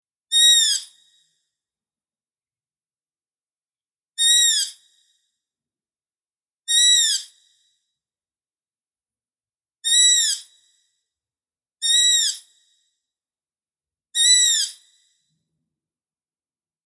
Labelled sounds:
Long-eared Owl (Asio otus)
- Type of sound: begging call
- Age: juvenile
- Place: Irpins'ka city council (near Irpin), Kyiv Oblast, Ukraine
- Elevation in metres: 10
- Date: 2022-07-12 22:30